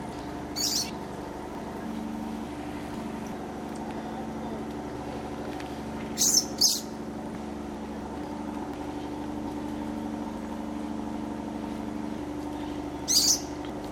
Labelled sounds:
Yellow-bellied Dacnis (Dacnis flaviventer)
- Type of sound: call
- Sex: male
- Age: adult
- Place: Sinop, Ponte do rio Teles Pires, Mato Grosso, Brazil
- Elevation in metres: 320
- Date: 2023-02-17 10:41
- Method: in the hand